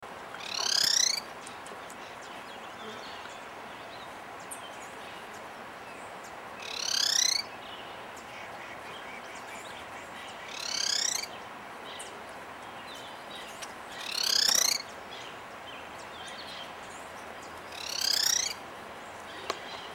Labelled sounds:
Rufous-breasted Wren (Pheugopedius rutilus)
- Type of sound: call
- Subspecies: rutilus
- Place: Henri Pittier National Park, Mario Briceno Iragorry, Aragua, Venezuela
- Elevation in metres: 1200
- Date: 2006-03-03 08:00